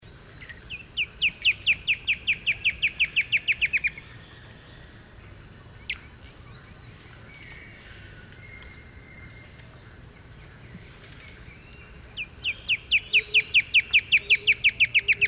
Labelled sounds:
Moustached Antwren (Myrmotherula ignota)
- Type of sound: song
- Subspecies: obscura
- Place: Yasuní Research Station, Parque Nacional Yasuní, Orellana, Ecuador
- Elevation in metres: 250
- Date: 2010-08-21 07:00
- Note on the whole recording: song from a bird in a large canopy flock; recorded from the canopy tower